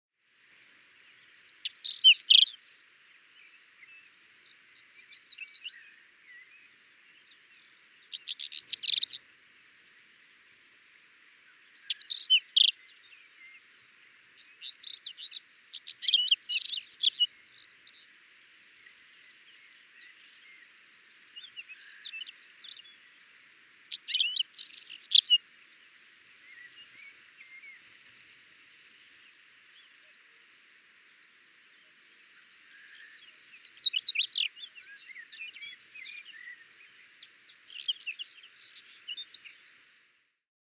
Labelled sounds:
Whinchat (Saxicola rubetra)
- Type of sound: song
- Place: Le Monêtier-les-Bains, Hautes-Alpes, Provence-Alpes-Côte d'Azur, France
- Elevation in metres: 2100
- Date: 2011-05-21